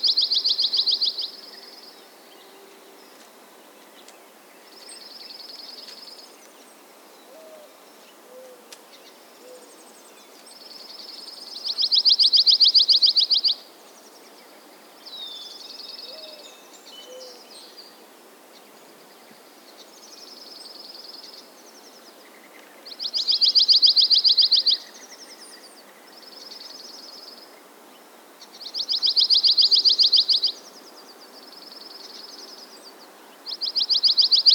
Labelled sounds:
Dark-eyed Junco (Junco hyemalis)
- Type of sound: song